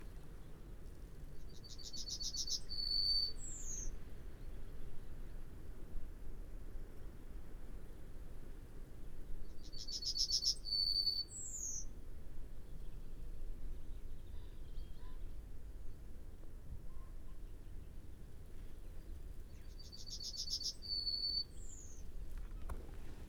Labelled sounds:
Yellowhammer (Emberiza citrinella)
- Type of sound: song
- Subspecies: citrinella
- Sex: male
- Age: adult
- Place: Ryedale District (near Helperthorpe), North Yorkshire, England, United Kingdom
- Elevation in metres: 80
- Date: 2022-01-06 08:31